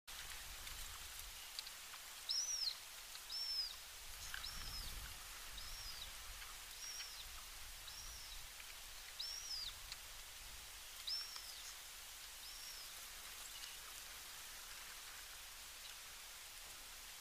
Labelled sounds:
Montagu's Harrier (Circus pygargus)
- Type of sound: call
- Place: bollullos par del condado, huelva, andalucía, Spain
- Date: 2016-06-25